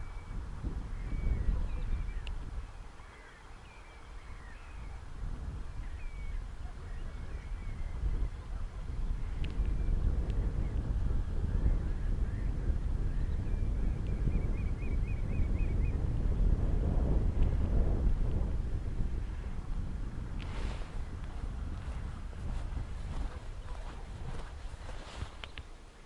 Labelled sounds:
Common Redshank (Tringa totanus)